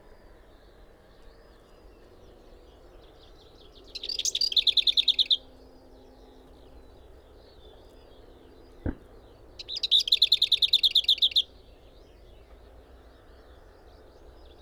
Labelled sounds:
Lesser Whitethroat (Curruca curruca)
- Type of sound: song